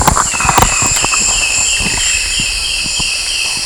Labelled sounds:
Sooty Antbird (Percnostola fortis)
- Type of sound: song
- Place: Sacha Lodge, Rio Napo, Orellana, Ecuador
- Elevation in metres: 250
- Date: 1998-03-03